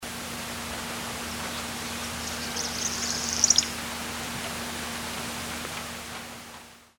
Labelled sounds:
Blue-and-white Swallow (Pygochelidon cyanoleuca)
- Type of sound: call
- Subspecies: cyanoleuca
- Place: Pichincha: Tandayapa ridge 3 km SSW Tandayapa, Ecuador
- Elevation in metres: 2250
- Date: 2002-02-24